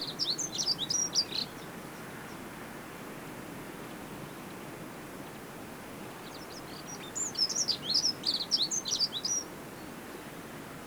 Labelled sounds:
Willow Warbler (Phylloscopus trochilus)
- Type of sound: song